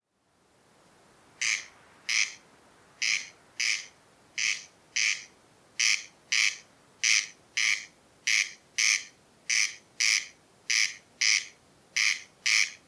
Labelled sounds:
Corn Crake (Crex crex)
- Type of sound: song
- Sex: male
- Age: adult
- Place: Vestland fylke, Norway
- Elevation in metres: 20
- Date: 2023-05-24 02:30